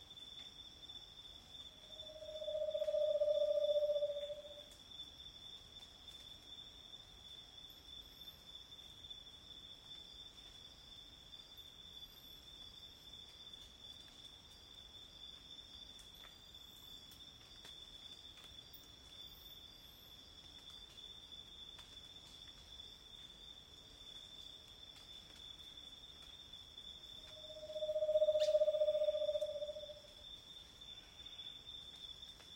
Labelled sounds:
Curl-crested Manucode (Manucodia comrii)
- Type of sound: song